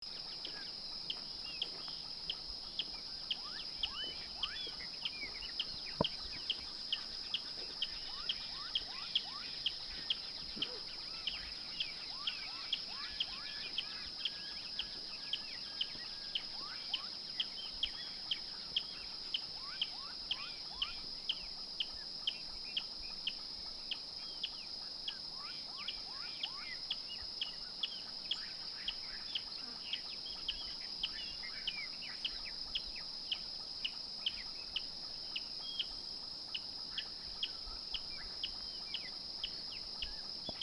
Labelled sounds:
Rufous-sided Crake (Laterallus melanophaius)
- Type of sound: call
- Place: Eunápolis, Bahia, Brazil
- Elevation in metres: 200
- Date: 2013-08-15 06:30
- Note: FCF0954 - Fonoteca Casa da Floresta